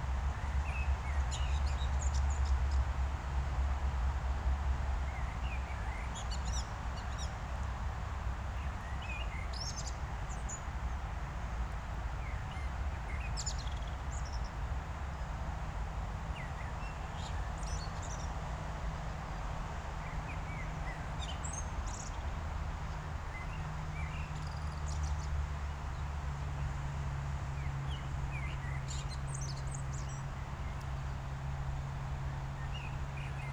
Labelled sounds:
Common Blackbird (Turdus merula)
- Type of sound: song